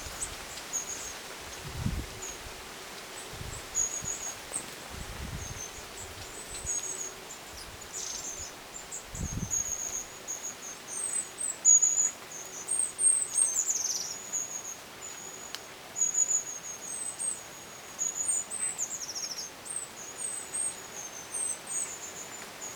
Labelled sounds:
Long-tailed Tit (Aegithalos caudatus)
- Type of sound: call